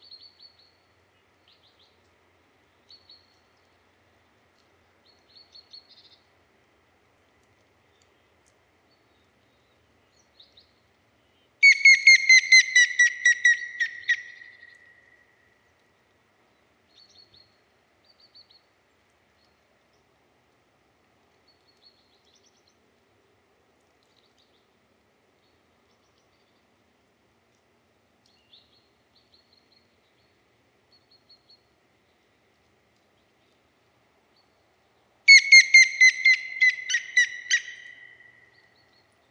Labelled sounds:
Grey-headed Woodpecker (Picus canus)
- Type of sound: song